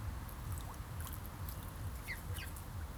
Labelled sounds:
Mute Swan (Cygnus olor)
- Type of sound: call
- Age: juvenile
- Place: Langham, Rutland, England, United Kingdom
- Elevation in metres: 110
- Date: 2023-11-22 13:30
- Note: Calls from juvenile given after raising its head from dabbling